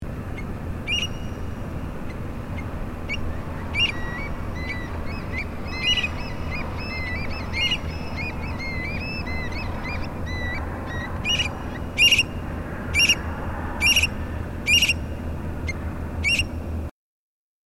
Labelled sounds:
Eurasian Stone-curlew (Burhinus oedicnemus)
- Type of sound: alarm call
- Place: near Fessenheim, Haut-Rhin, France
- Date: 2011-08-12 22:00
- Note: no exact location given for protectional reasons